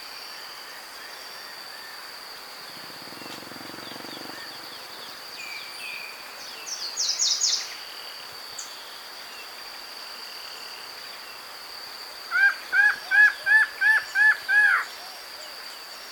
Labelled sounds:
Upland Antshrike (Thamnophilus aroyae)
- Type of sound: song